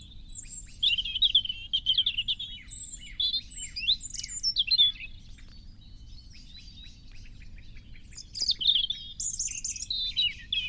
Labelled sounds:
European Robin (Erithacus rubecula)
- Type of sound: song